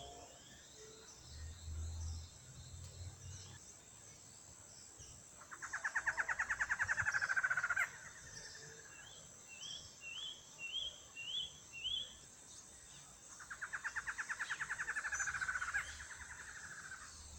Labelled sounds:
Barred Antshrike (Thamnophilus doliatus)
- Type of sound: song